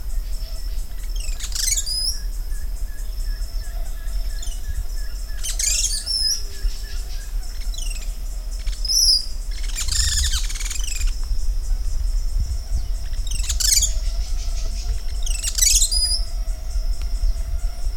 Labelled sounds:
Crested Becard (Pachyramphus validus)
- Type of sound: song
- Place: Bonfinópolis, State of Goiás, Brazil
- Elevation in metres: 950
- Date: 2019-03-23 17:00